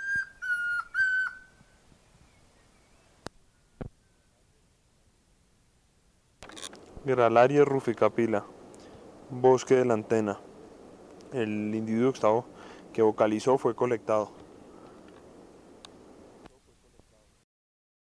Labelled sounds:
Chestnut-crowned Antpitta (Grallaria ruficapilla)